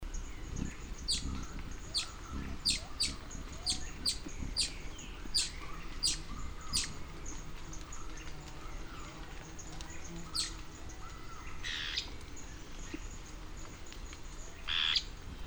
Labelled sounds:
Dusky-tailed Antbird (Drymophila malura)
- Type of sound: call
- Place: Serra do Mar State Park. Santa Virgínia, Brazil
- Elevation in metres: 900
- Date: 2001-08-27 08:00
- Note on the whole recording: montane forest - in undergrowth beside track